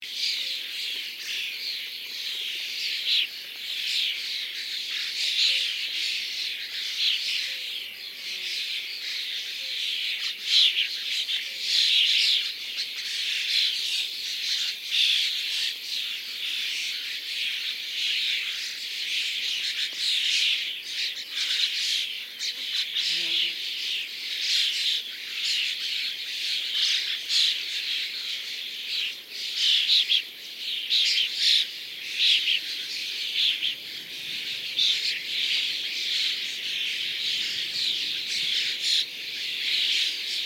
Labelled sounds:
Common Starling (Sturnus vulgaris)
- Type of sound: call, call of flock
- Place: Tg. Mures, Transylvania, Romania
- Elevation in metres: 450
- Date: 2009-05-22 14:20